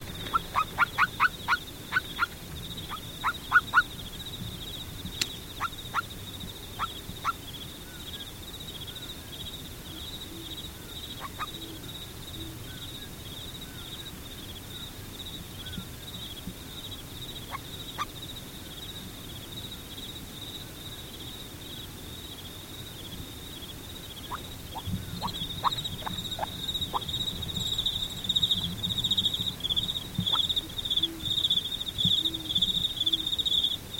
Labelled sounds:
Common Poorwill (Phalaenoptilus nuttallii)
- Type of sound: flight call, song
- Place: Glendora Ridge Road mile7.85, San Gabriel Mountains, Los Angeles County, California, United States
- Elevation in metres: 1300
- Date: 2016-04-16 20:04
- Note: Recorded in an open area with gravel surrounded by chaparral. The bird was calling from the ground for most of the recording and then in flight toward the end. I tracked the bird by sound as it flew until it stopped calling. Another poorwill was singing much more distantly in the background. Equipment: Sony PCM-M10, Sennheiser ME62, and a Telinga 22 inch dish. Modifications to the file: none